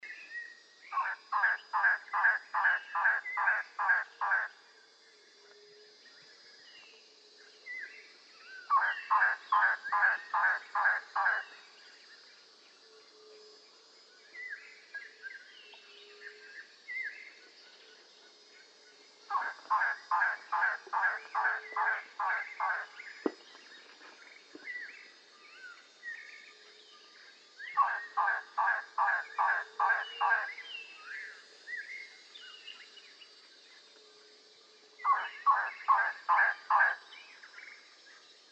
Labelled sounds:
Elegant Trogon (Trogon elegans)
- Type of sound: song
- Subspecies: canescens
- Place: Arroyo La Aduana, Álamos, Sonora, Mexico
- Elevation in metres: 600
- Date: 2018-07-23 08:06
- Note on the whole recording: male passing by